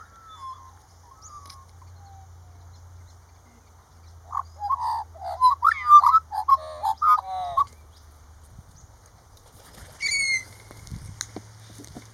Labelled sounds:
Australian Magpie (Gymnorhina tibicen)
- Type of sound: song
- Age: adult
- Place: Kalgan River Caravan Park and Chalets (near Kalgan), City of Albany, Western Australia, Australia
- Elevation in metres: 10
- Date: 2024-01-24 07:30
- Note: Two magpies calling one from the ground and the other while taking flight